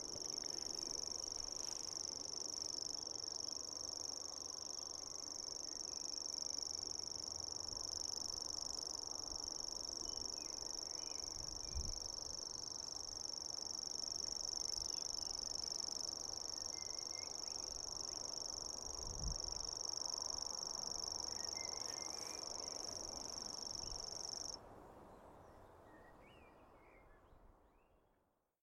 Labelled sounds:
Common Grasshopper Warbler (Locustella naevia)
- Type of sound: song
- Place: London Borough of Waltham Forest (near London), Greater London, England, United Kingdom
- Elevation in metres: 10
- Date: 2016-05-01 21:00